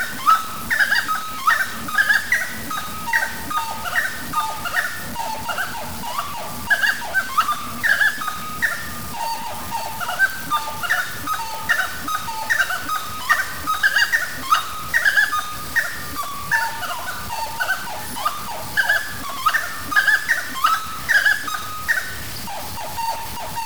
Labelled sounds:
Grey-cowled Wood Rail (Aramides cajaneus)
- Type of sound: duet
- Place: Jaboticabal, São Paulo, Brazil
- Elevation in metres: 550
- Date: 2020-10-17 18:29